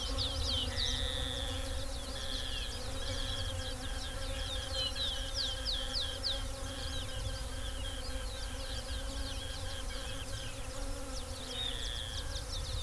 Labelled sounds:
Ocellated Crake (Micropygia schomburgkii)
- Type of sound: song
- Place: Parque Nacional Serra da Canastra, São Roque de Minas, MG, Brazil
- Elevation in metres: 1100
- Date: 2017-01-21 05:00
- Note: Recorder: Songmeter SM2+ / Microphone: SMX-II / Amplified by factor 10.0 with Raven Pro 1.6 software. Data used in the recorder's undergraduate thesis. Universidade Federal do Rio Grande do Norte, Brazil. Part of the sound collection of the Laboratory of Bioacoustics (LaB), UFRN, Brazil